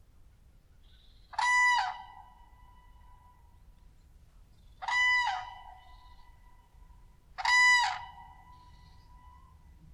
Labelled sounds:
Common Crane (Grus grus)
- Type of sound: call
- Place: Oder-Spree (near Storkow (Mark)), Brandenburg, Germany
- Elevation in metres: 40
- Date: 2020-01-01 08:30